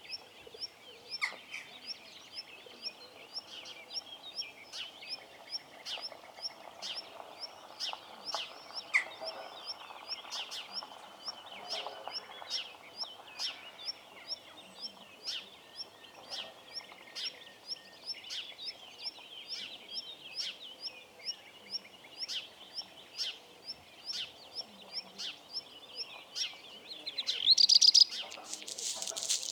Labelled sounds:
Black Redstart (Phoenicurus ochruros)
- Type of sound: song